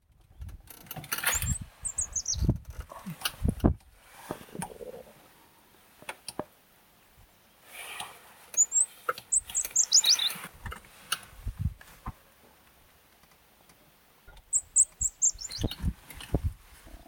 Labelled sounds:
Pink-breasted Lark (Calendulauda poecilosterna)
- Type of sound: masl approx song
- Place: Buffalo Springs National Reserve, Kenya
- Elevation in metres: 900
- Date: 2023-04-05 16:00